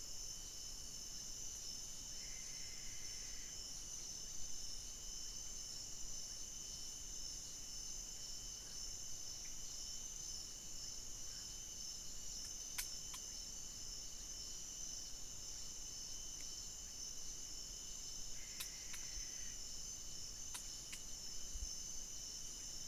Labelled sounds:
American Barn Owl (Tyto furcata)
- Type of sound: call